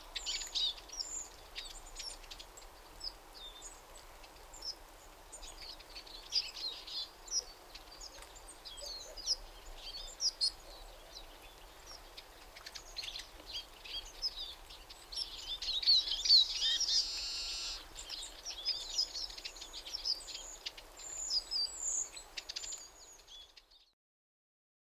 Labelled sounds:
Eurasian Siskin (Spinus spinus)